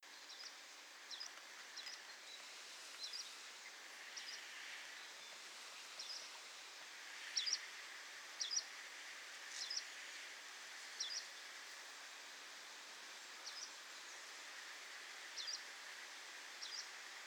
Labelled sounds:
Hume's Leaf Warbler (Phylloscopus humei)
- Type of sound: call
- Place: Brandholmen, Nyköping, Sweden
- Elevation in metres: 0
- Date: 2020-12-23 09:04
- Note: Olympus LS-11, Telinga Pro mic